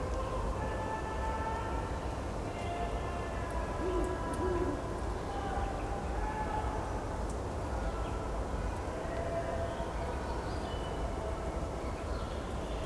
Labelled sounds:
Ural Owl (Strix uralensis)